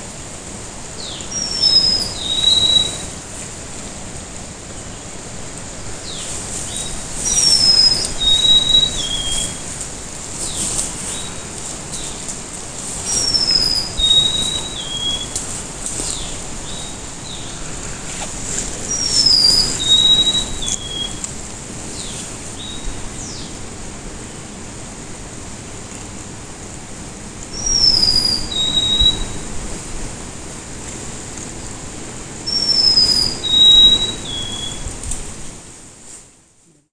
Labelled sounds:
Buff-breasted Mountain Tanager (Dubusia taeniata)